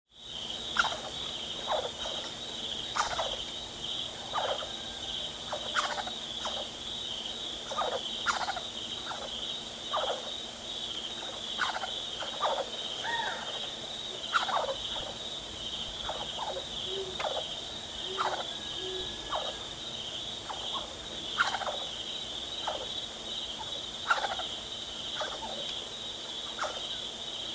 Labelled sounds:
Western Screech Owl (Megascops kennicottii)
- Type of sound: call
- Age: juvenile
- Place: Mother Grundy Truck Trail, Jamul, San Diego County, California, United States
- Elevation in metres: 800
- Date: 2020-05-10 04:44